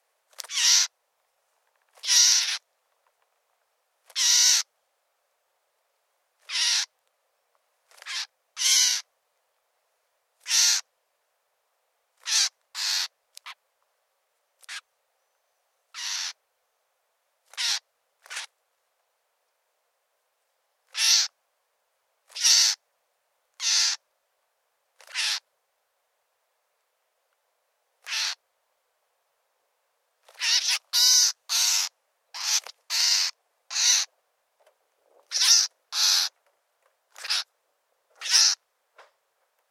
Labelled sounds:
Marsh Warbler (Acrocephalus palustris)
- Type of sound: alarm call
- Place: Bloemendaal, Bloemendaal, North Holland, Netherlands
- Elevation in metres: 10
- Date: 2013-08-25 10:00